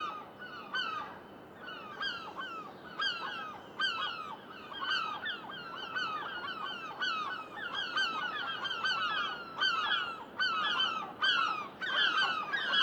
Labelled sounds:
European Herring Gull (Larus argentatus)
- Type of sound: call
- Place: Robin Hood's Bay, North Yorkshire, England, United Kingdom
- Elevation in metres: 20
- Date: 2013-02-10 07:00